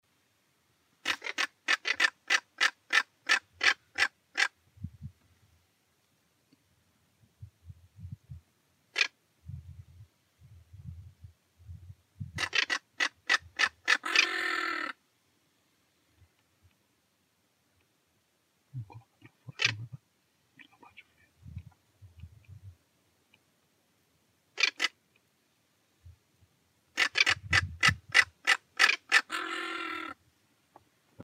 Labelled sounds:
Crested Caracara (Caracara plancus)
- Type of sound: call, song
- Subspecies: plancus
- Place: Parque Nacional da Serra da Canastra, São Roque de Minas, Minas Gerais, Brazil
- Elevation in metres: 1300
- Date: 2018-07-20 10:30